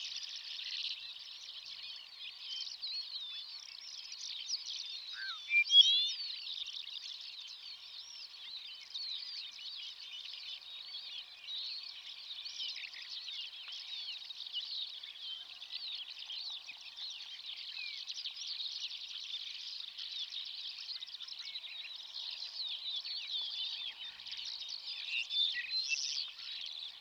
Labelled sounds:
Dupont's Lark (Chersophilus duponti)
- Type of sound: song